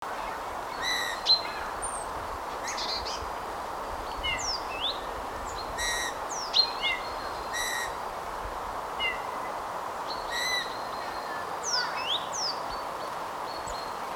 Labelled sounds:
Eurasian Bullfinch (Pyrrhula pyrrhula)
- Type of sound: call
- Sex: female, male
- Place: Vanhankaupunginlahti, Helsinki, Uusimaa, Finland
- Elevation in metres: 0
- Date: 2016-03-06 11:39